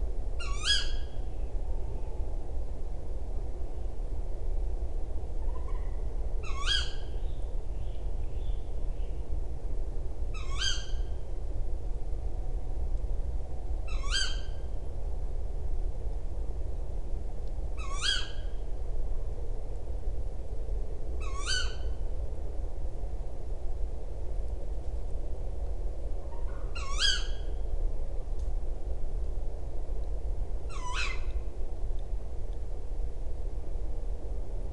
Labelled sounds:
Tawny Owl (Strix aluco)
- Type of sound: song